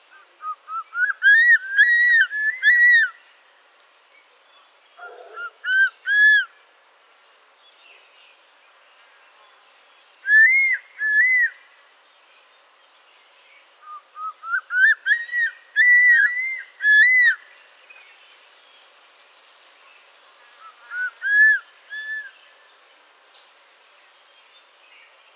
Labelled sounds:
Crested Serpent Eagle (Spilornis cheela)
- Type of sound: flight call